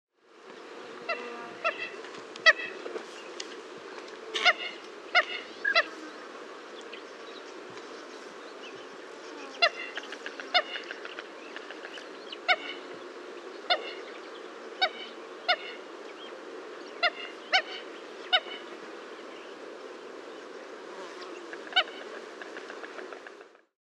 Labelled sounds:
White-backed Stilt (Himantopus melanurus)
- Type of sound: call
- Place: Cafayate - Cachi road, Salta, Argentina
- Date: 2013-10-14 14:00